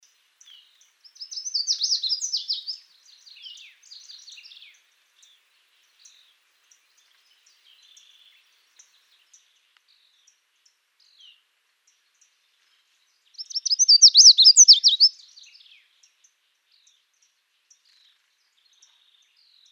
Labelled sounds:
Red-faced Warbler (Cardellina rubrifrons)
- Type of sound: song
- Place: Crest Trail, Chiricahua Mountains, United States
- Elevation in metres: 2600
- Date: 2015-05-20 07:47
- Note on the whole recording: singing from medium height in tall conifers